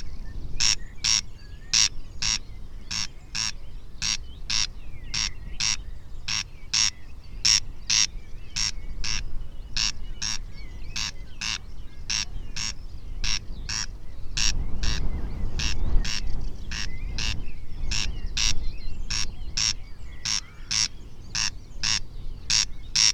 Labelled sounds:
Corn Crake (Crex crex)
- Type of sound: song